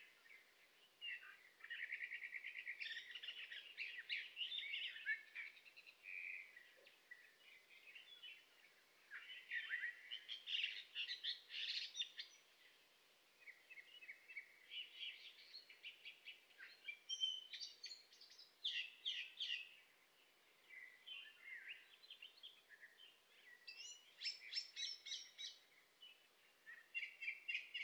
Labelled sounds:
Chinese Blackbird (Turdus mandarinus)
- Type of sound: song